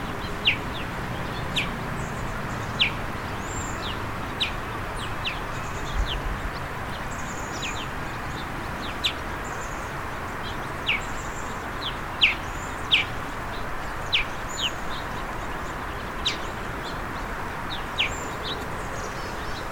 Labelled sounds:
Purple Martin (Progne subis)